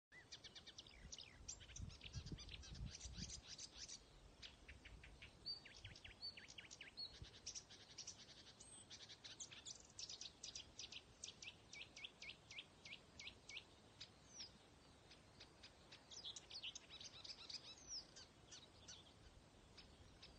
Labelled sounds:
Marsh Warbler (Acrocephalus palustris)
- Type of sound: song
- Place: Strängnäs Municipality, Södermanlands län, Sweden
- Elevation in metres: 10
- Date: 2019-05-30 07:50